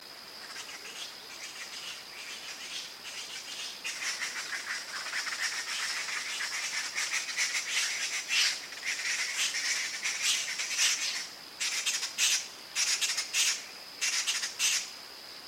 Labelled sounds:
Band-backed Wren (Campylorhynchus zonatus)
- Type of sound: song
- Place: El Gobiado., Nicaragua
- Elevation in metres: 1200
- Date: 2016-10-04 07:30